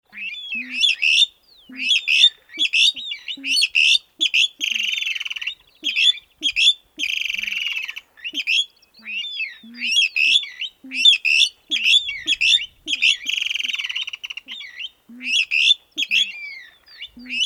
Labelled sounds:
Plumbeous Rail (Pardirallus sanguinolentus)
- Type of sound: song
- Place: PN Torres del Paine, El Mirador, XII Region, Chile
- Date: 2005-11-13